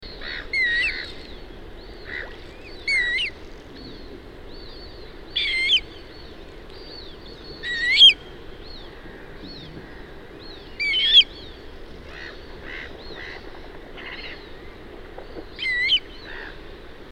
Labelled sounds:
Eurasian Coot (Fulica atra)
- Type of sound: call
- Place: Dalkarlskärret, Uppsala-Näs, Uppland, Sweden
- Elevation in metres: 30
- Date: 2019-07-21 10:45
- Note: Three young birds feeding. One of them (recorded) calling frequently between dives